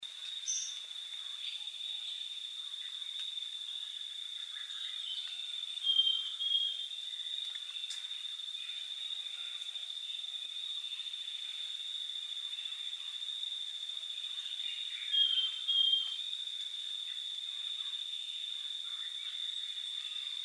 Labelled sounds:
Green Hylia (Hylia prasina)
- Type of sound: call, song
- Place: Bigodi Swamp, southeast of Kibale NP, Bunyoro, Uganda
- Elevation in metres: 1200
- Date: 2015-03-06 06:56
- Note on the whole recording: One perched individual vocalizing at mid level. Habitat: secondary evergreen forest, swamp, garden